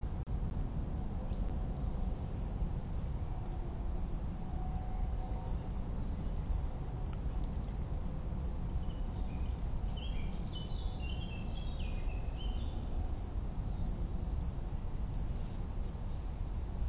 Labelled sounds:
Tree Pipit (Anthus trivialis)
- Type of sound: alarm call
- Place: Dahme-Spreewald (near Heidesee), Brandenburg, Germany
- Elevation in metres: 40
- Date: 2014-07-14 06:38